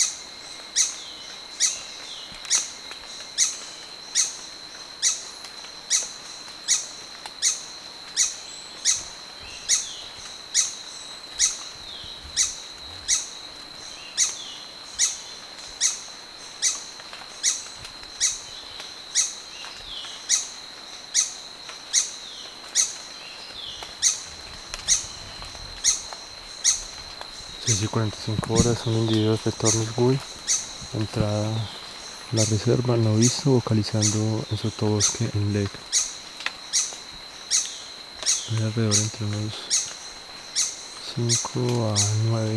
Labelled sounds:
Green Hermit (Phaethornis guy)
- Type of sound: song